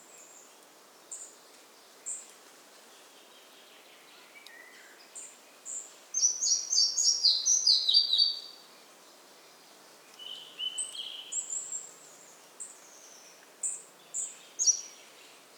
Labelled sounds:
Red-breasted Flycatcher (Ficedula parva)
- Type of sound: song